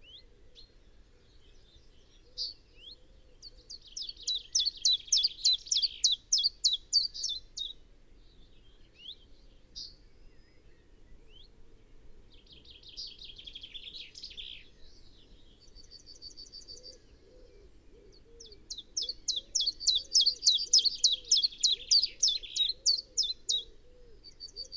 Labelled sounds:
Common Chiffchaff (Phylloscopus collybita)
- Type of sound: call